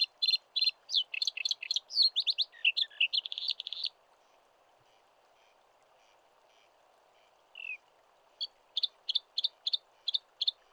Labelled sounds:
Bluethroat (Luscinia svecica)
- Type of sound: song